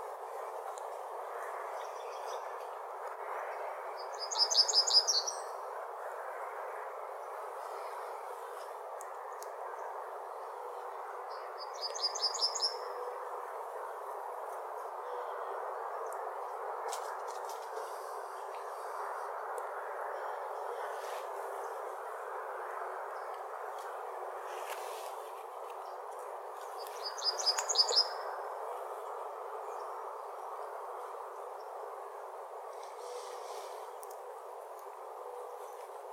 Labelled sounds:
Yellowhammer (Emberiza citrinella)